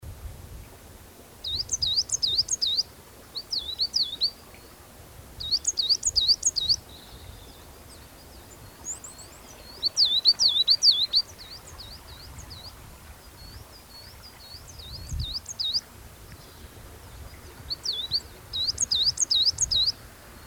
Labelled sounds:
Coal Tit (Periparus ater)
- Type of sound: call, song
- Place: Parador de Gredos, Spain
- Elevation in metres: 1600
- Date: 2014-04-07 13:45
- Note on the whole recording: Two males in territorial dispute. On fence in small meadow in pine forest